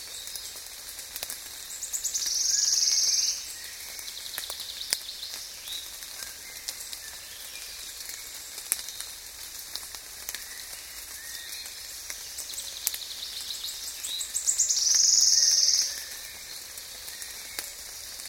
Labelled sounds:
Wood Warbler (Phylloscopus sibilatrix)
- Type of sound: song